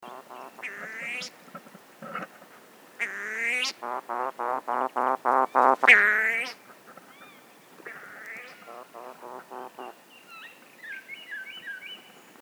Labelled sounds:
New Guinea Woodcock (Scolopax rosenbergii)
- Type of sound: flight call, song
- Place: Papua Barat, top of Baliem Valley, Lake Habbema trek, Indonesia
- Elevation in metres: 3300
- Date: 2013-07-21 06:11
- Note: Song in flight, presumably the display